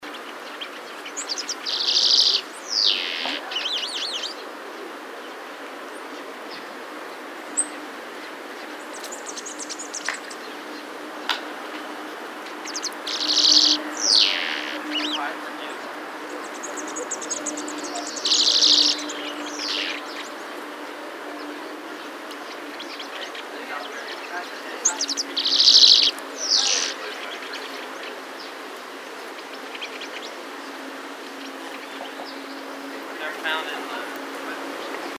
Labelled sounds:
Band-tailed Seedeater (Catamenia analis)
- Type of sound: song
- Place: Lagunas de Huacarpay, Cusco, Peru
- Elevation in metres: 2800
- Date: 2011-11-12 11:30
- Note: Natural (whisper?) song from an adult male about 3m up in Pepper trees by restaurant